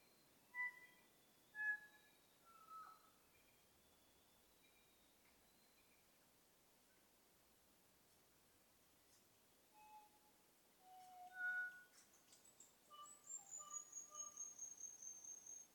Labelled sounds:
North Island Kokako (Callaeas wilsoni)
- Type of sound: song